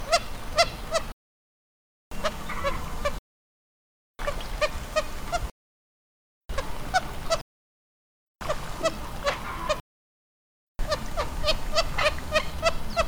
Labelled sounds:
Wattled Jacana (Jacana jacana)
- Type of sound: call
- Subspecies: hypomelaena
- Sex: male
- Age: adult
- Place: Mariato District (near La Loma), Provincia de Veraguas, Panama
- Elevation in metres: 20
- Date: 2015-07-28 17:00
- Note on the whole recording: This jacana was male, visually determined by obvious sexual size dimorphism. Bouts from this individual have been condensed into a single file with 1 second of silence between bouts